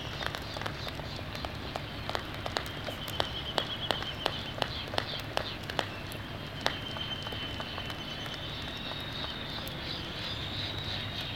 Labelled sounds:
Laysan Albatross (Phoebastria immutabilis)